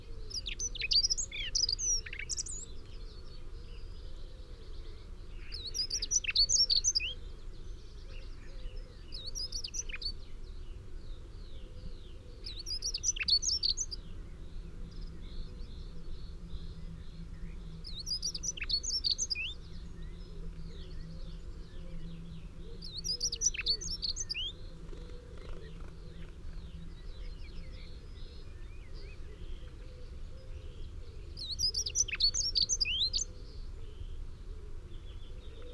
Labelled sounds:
Dunnock (Prunella modularis)
- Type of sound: song
- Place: Ryedale District (near Helperthorpe), North Yorkshire, England, United Kingdom
- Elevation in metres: 80
- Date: 2008-07-07